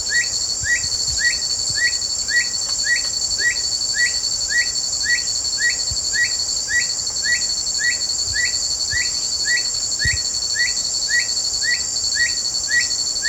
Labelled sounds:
Black Bushbird (Neoctantes niger)
- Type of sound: song